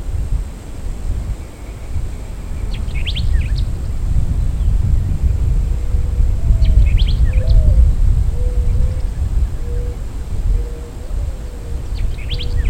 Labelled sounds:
White-eyed Vireo (Vireo griseus)
- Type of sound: song